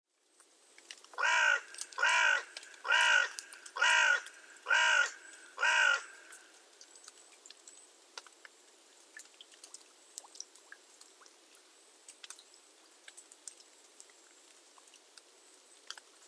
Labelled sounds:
Hooded Crow (Corvus cornix)
- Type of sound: call
- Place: Lümanda vald, Saaremaa, Estonia
- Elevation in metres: 0
- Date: 2017-10-08 14:02
- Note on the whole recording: Calling high in top of tree after rain. Complete song/call session. In the beginning with long intervals, later more frequent. At 13:06 he flies away. Too loud parts of a ticking Robin deleted and with it some of the Crow. Recorded from webcam Beaver (Kobras), Lümanda vald, Saaremaa, Estonia